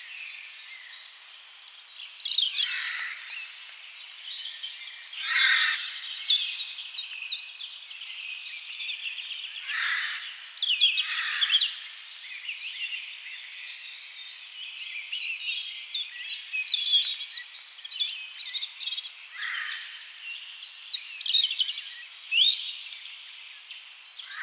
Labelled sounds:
European Robin (Erithacus rubecula)
- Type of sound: song